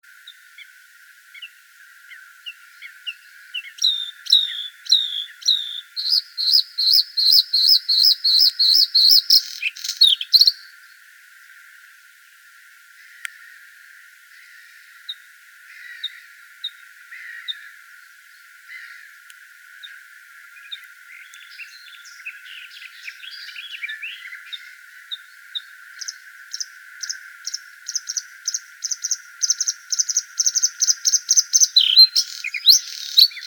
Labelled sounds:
Bluethroat (Luscinia svecica)
- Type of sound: song
- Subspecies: volgae
- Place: Menzelinsk, Menzelinskiy rayon, Respublika Tatarstan, Russian Federation
- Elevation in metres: 60
- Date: 2016-05-08 03:00